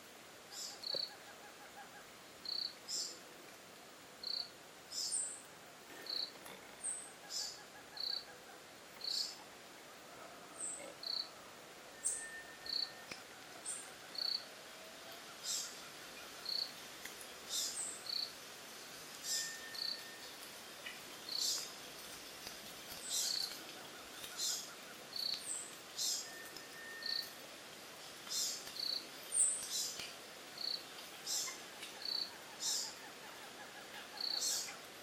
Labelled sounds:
Red-legged Honeycreeper (Cyanerpes cyaneus)
- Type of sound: call
- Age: adult
- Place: Porto Franco, Maranhão Ecopousada Brasil, Brazil
- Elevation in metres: 280
- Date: 2022-12-07 9:59
- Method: in the hand